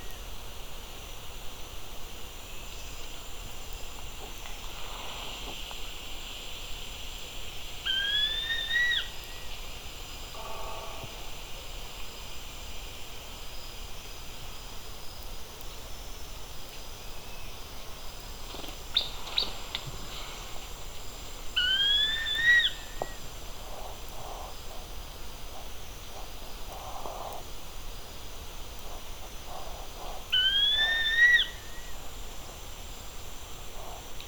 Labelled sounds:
Rufous-tailed Flatbill (Ramphotrigon ruficauda)
- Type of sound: song